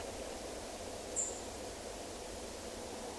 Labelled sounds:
Song Thrush (Turdus philomelos)
- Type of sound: aberrant, nocturnal flight call
- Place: la Ville Allio Plourhan, Côtes-d'Armor, Bretagne, France
- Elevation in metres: 80
- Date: 2022-10-12 02:30